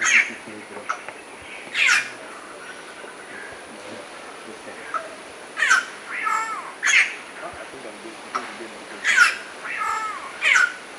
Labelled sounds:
Splendid Starling (Lamprotornis splendidus)
- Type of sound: song